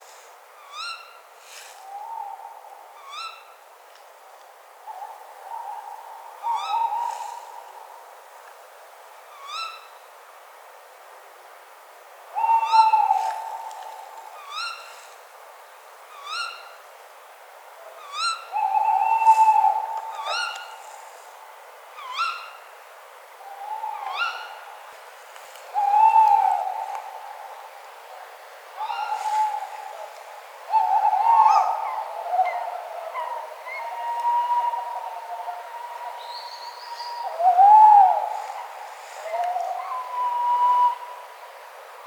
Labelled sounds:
Tawny Owl (Strix aluco)
- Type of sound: call, song
- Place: Schloß Dammsmühle, district Barnim, Brandenburg., Germany
- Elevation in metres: 100
- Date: 2011-02-28 18:30